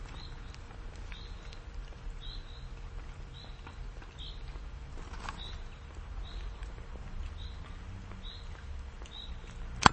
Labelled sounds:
Common Chaffinch (Fringilla coelebs)
- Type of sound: call, song
- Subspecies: coelebs
- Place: Gmina Kęty (near Kęty), Powiat oświęcimski, Małopolskie, Poland
- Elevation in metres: 280
- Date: 2022-04-01 14:15